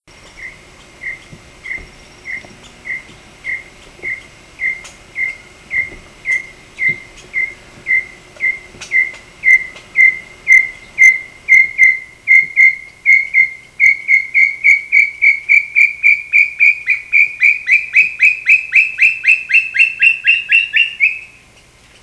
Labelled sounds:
Brown Tinamou (Crypturellus obsoletus)
- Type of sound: song
- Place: Serra do Mar State Park. Picinguaba, Brazil
- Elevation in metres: 5
- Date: 1991-10-01 10:00